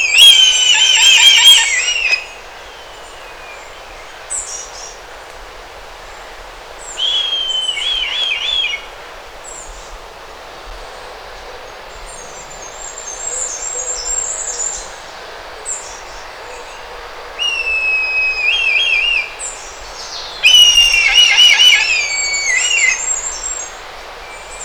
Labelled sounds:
Red Kite (Milvus milvus)
- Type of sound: call